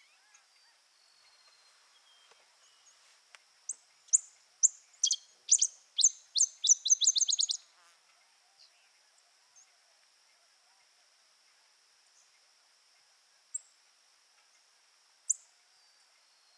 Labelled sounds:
Botteri's Sparrow (Peucaea botterii)
- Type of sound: subsong or chatter song